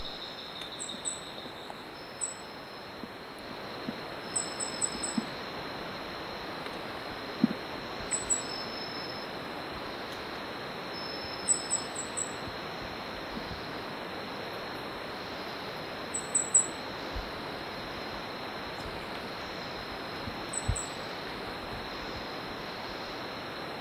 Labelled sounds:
Snowy-browed Flycatcher (Ficedula hyperythra)
- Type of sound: alarm call
- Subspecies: vulcani
- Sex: male
- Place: Gunung Gede National Park, Java, Indonesia
- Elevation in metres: 1770
- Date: 1996-04-10